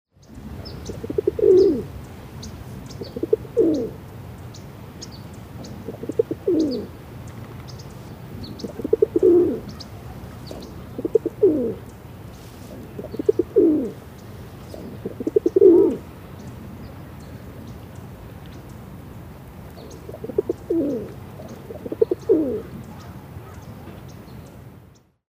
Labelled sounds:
Rock Dove (Columba livia)
- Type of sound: song
- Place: J Street Marina, Chula Vista, San Diego Co, California, United States
- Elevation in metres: 0
- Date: 2016-12-31 08:55